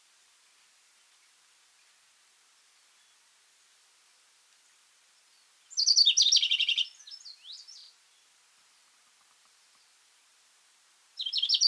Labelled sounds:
House Wren (Troglodytes aedon)